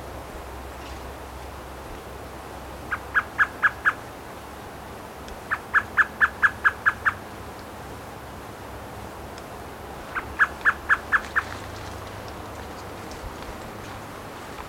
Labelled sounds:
Blackish Tapaculo (Scytalopus latrans)
- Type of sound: song